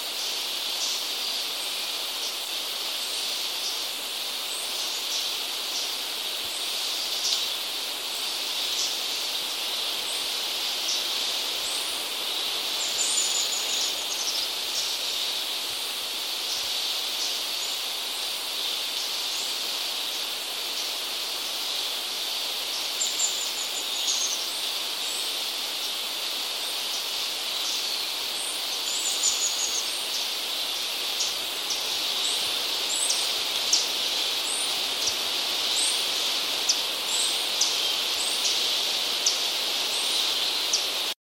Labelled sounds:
Ash-browed Spinetail (Cranioleuca curtata)
- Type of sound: song